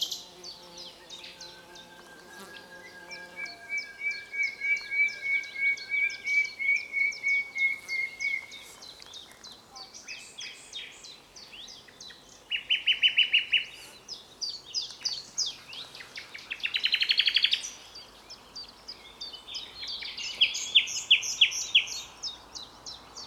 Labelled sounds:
Common Nightingale (Luscinia megarhynchos)
- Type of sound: song